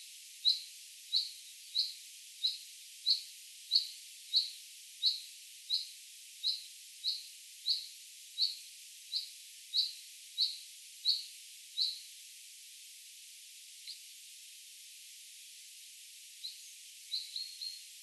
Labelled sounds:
Common Chaffinch (Fringilla coelebs)